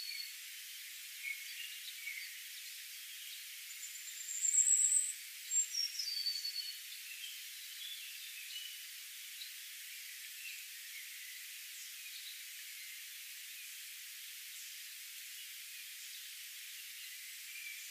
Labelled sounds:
Eurasian Blue Tit (Cyanistes caeruleus)